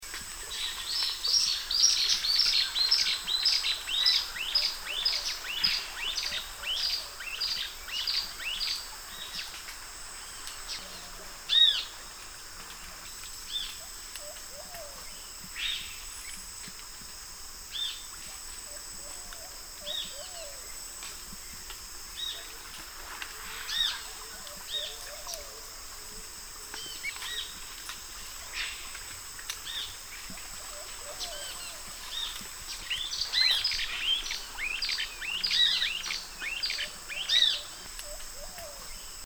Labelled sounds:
Drab Water Tyrant (Ochthornis littoralis)
- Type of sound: song
- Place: Yasuní Research Station, Parque Nacional Yasuní, Orellana, Ecuador
- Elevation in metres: 250
- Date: 2011-01-11 12:00